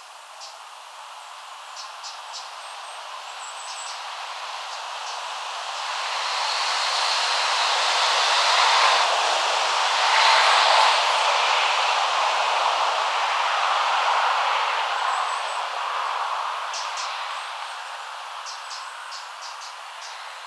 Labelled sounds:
Goldcrest (Regulus regulus)